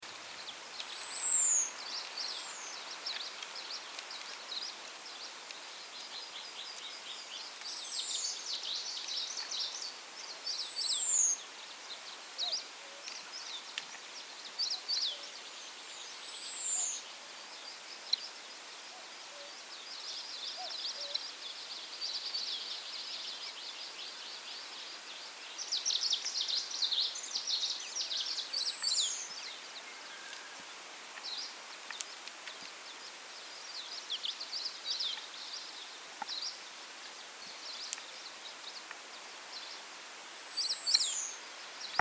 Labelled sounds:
Hume's Leaf Warbler (Phylloscopus humei)
- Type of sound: song
- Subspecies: humei
- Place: Barig, forest areas to north, Ulziit, Bayankhongor, Mongolia
- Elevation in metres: 2700
- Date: 2017-05-31 16:21